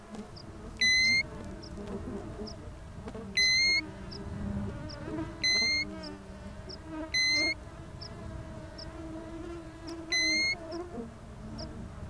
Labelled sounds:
European Golden Plover (Pluvialis apricaria)
- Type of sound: alarm call
- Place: Inari, Pohjois-Lappi, Lapland, Finland
- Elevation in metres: 460
- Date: 2014-07-07 21:00